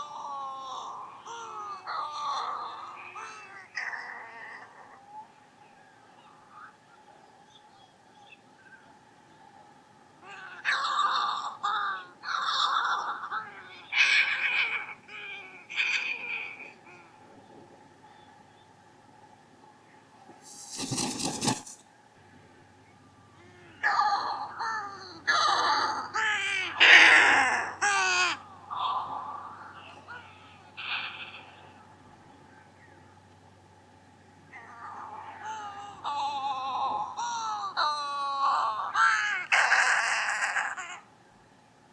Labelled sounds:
Balearic Shearwater (Puffinus mauretanicus)